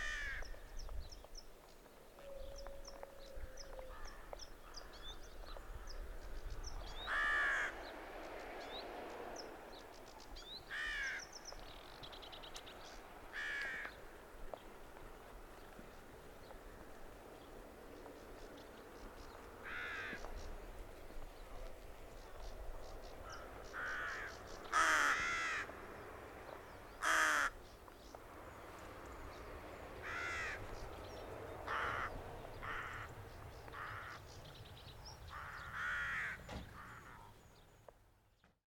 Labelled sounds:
Rook (Corvus frugilegus)